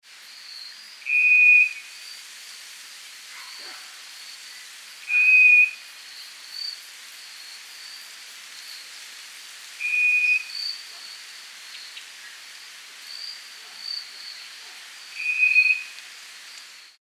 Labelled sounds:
Brubru (Nilaus afer)
- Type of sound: song
- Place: Kasanka National Park, Zambia
- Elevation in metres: 1200
- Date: 2020-03-05